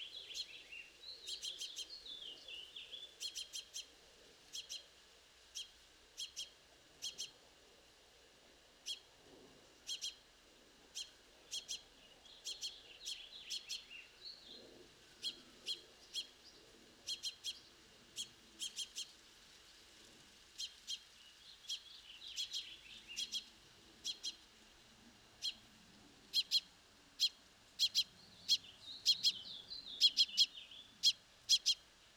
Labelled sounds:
House Finch (Haemorhous mexicanus)
- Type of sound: begging call